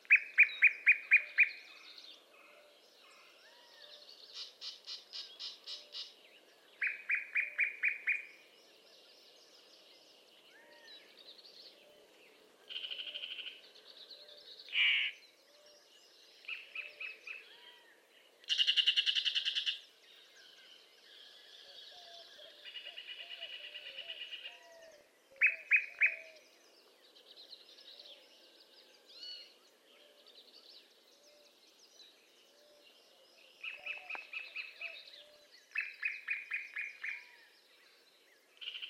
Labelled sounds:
Yellow-breasted Chat (Icteria virens)
- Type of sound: song